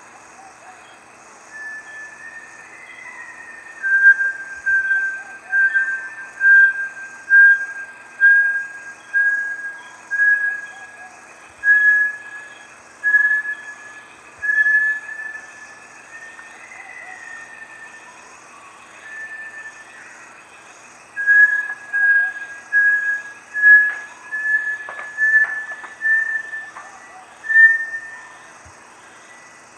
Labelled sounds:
Bartlett's Tinamou (Crypturellus bartletti)